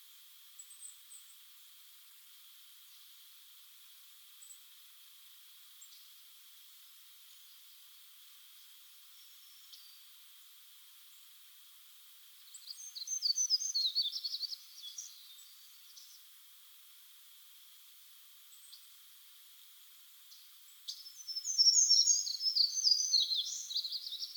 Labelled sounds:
Hermit Warbler (Setophaga occidentalis)